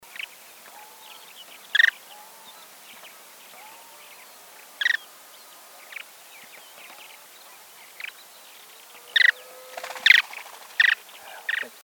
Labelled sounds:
Greater Sand Plover (Charadrius leschenaultii)
- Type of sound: call
- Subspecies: leschenaultii
- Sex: female
- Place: Khongoryn Sand Dunes, Mongolia
- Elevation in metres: 1400
- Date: 2018-06-11 08:03